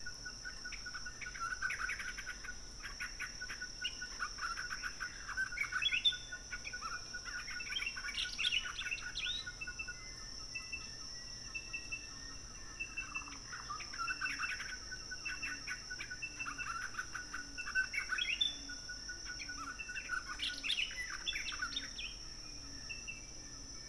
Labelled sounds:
Little Greenbul (Eurillas virens)
- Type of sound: song
- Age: adult
- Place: Sembe ETIC office, Congo (Brazzaville)
- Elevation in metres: 480
- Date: 2023-06-17 07:30
- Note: No filter, only increased volume. Bird in lower part of degraded forest. Clear morning